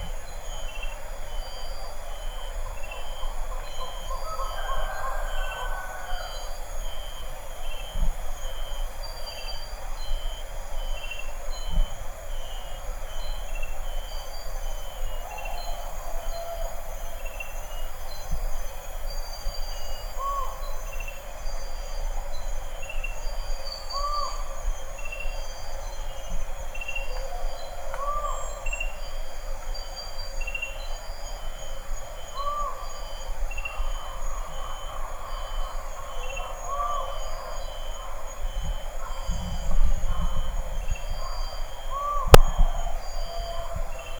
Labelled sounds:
Collared Forest Falcon (Micrastur semitorquatus)
- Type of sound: call